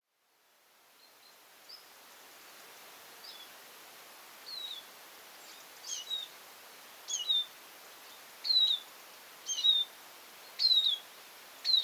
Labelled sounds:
Eurasian Siskin (Spinus spinus)
- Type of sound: call, flight call
- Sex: male
- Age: adult
- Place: Valle del Guadiato (near Villaviciosa de Córdoba), Córdoba, Andalucía, Spain
- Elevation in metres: 320
- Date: 2023-11-19
- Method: in the hand
- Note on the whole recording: grabado en una zona de pastizal seco con matorral mediterráneo y arbolado disperso donde hay un cortijo medio derrumbado con algunos olivos y frutales de cuando lo habitaban